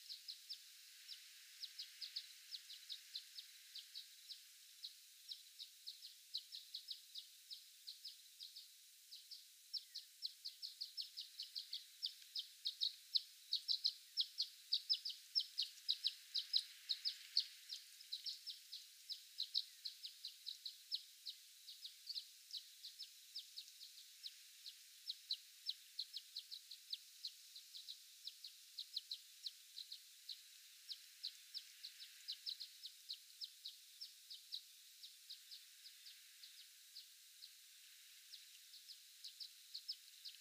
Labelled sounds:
Violet-green Swallow (Tachycineta thalassina)
- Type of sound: flight dawn song